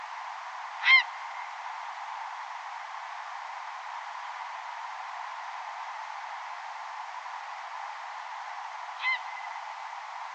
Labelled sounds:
Purple Heron (Ardea purpurea)
- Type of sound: flight call, nocturnal flight call
- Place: Ixelles Couronne, Bruxelles, Belgium
- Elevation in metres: 80
- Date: 2023-08-28 23:30